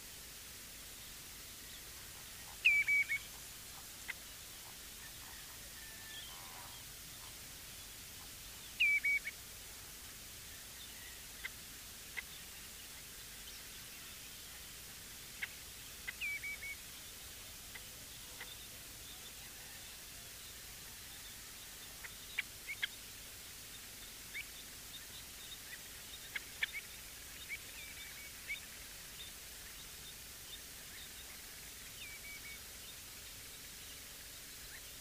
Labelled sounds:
Pied Avocet (Recurvirostra avosetta)
- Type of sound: call